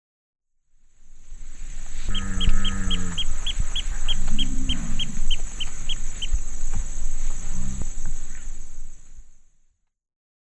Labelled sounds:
Pearl Kite (Gampsonyx swainsonii)
- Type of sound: song
- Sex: male
- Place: Ramal Seringal Cachoeira, Xapuri, Acre, Brazil
- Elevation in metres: 260
- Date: 2013-06-24 17:00